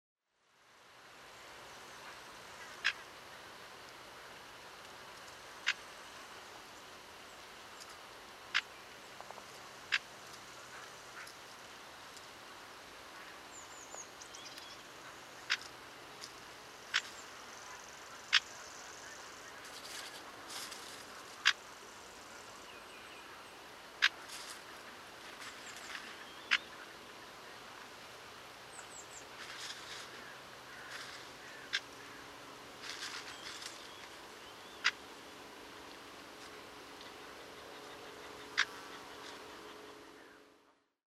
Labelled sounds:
Eurasian Reed Warbler (Acrocephalus scirpaceus)
- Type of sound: call
- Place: Beveren, Oost-Vlaanderen, Vlaanderen, Belgium
- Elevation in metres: 0
- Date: 2020-09-20 09:00
- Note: Call of a migrant in a hedge, feeding in the undergrowth